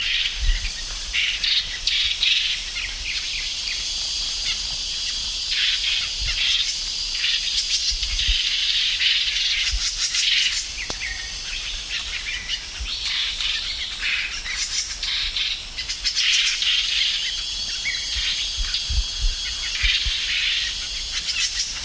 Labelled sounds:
Grey-cheeked Tit-Babbler (Mixornis flavicollis)
- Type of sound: call, song
- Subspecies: flavicollis
- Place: Cijungkulon, Ujung Kulon, Pandeglang Regency, Banten, Indonesia
- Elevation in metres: 30
- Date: 1987-02-27 13:00